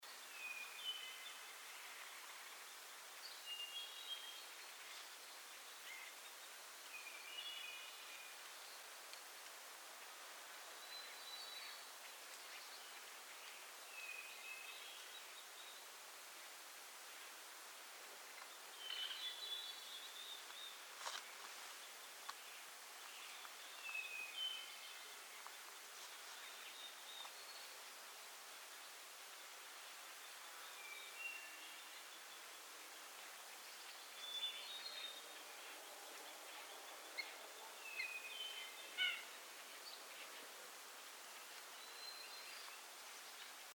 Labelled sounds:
Hermit Thrush (Catharus guttatus)
- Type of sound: song
- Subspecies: sequoiensis
- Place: Middle Peak, San Diego, California, United States
- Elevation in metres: 1650
- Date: 2000-06-11 09:30
- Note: rare breeder in this region, recording for documentation